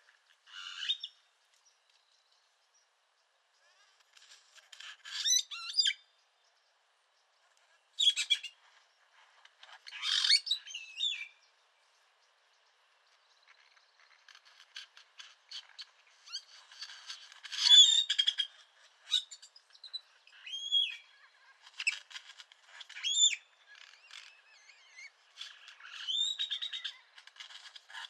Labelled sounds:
Great-tailed Grackle (Quiscalus mexicanus)